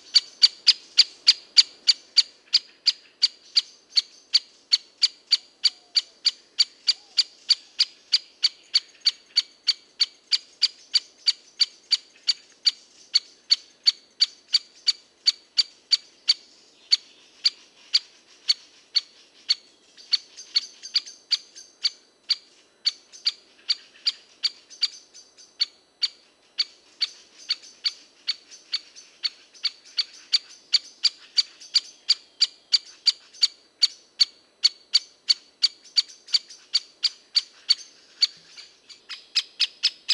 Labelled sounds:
Great Spotted Woodpecker (Dendrocopos major)
- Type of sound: alarm call